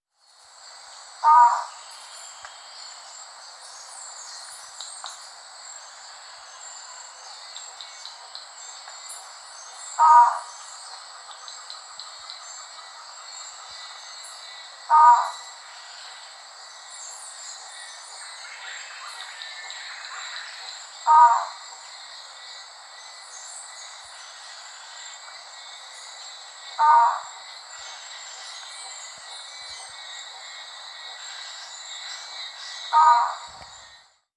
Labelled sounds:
Broad-billed Motmot (Electron platyrhynchum)
- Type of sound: song
- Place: Rio Palenque, Los Ríos, Ecuador
- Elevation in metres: 150
- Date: 1993-12-20
- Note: ID certainty 100%. (Archiv. tape 23 side A track 27 seq. A)